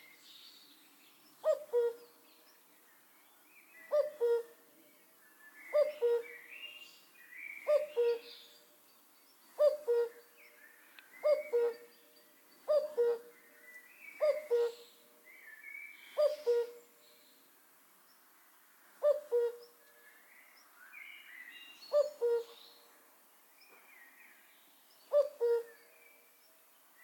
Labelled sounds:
Common Cuckoo (Cuculus canorus)
- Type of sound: song
- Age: adult
- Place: Hagenheim/ Hofstetten, Landsberg am Lech), Oberbayern, Bayern, Germany
- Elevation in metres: 650
- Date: 2022-05-24 20:56
- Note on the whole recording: always calling. Arrived nearly dusk in our big lime tree, where he spent the night. Called next morning from 4:40